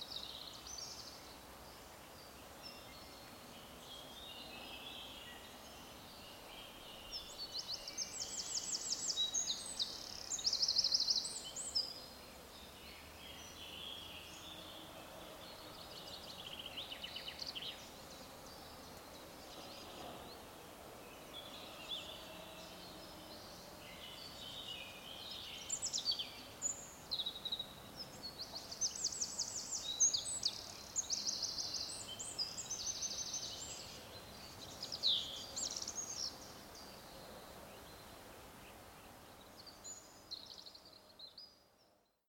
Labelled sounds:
Eurasian Wren (Troglodytes troglodytes)
- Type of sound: song